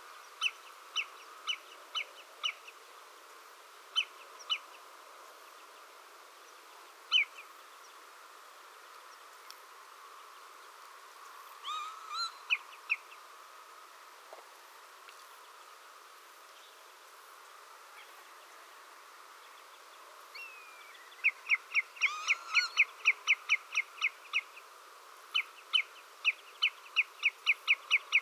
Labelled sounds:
Common Greenshank (Tringa nebularia)
- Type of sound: call